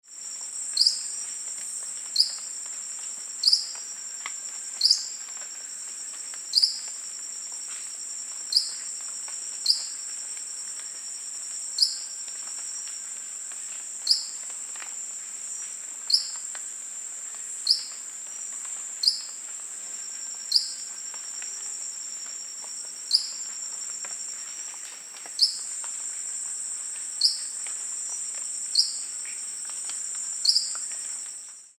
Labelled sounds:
Black-capped Pygmy Tyrant (Myiornis atricapillus)
- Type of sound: call
- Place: El Valle-Utría National Park Trail, Colombia
- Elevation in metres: 30
- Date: 2017-01-29 07:13